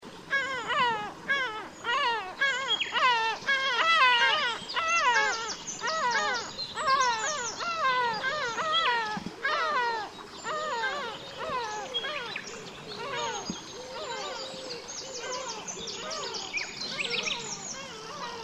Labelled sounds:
Yellow-legged Gull (Larus michahellis)
- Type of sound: flight call
- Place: Torrent de Masquefa, Spain
- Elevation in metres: 200
- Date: 2012-05-27 6:29
- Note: group in flight (25 birds)